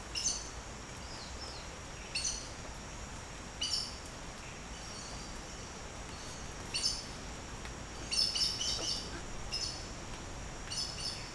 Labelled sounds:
Collared Aracari (Pteroglossus torquatus)
- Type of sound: song
- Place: Portobelo, Provincia de Colón, Panama
- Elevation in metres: 90
- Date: 2017-09-23 09:00
- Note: Anyone recognise?